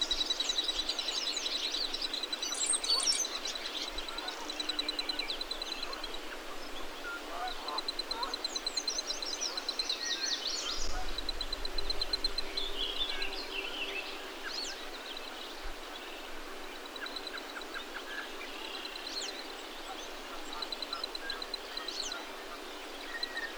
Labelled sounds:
Killdeer (Charadrius vociferus)
- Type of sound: call